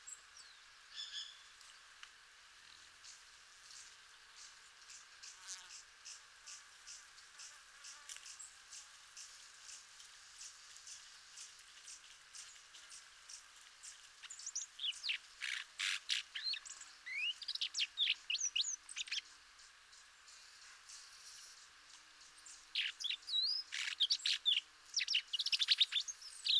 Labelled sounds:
Lark Sparrow (Chondestes grammacus)
- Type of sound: subsong